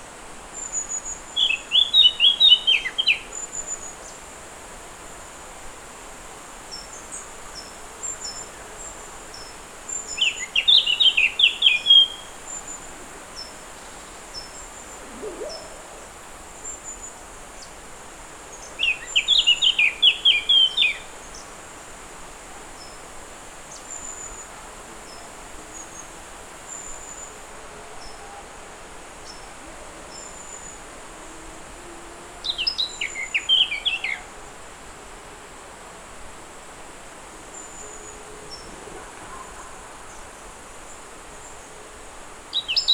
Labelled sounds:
Eurasian Blackcap (Sylvia atricapilla)
- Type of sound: song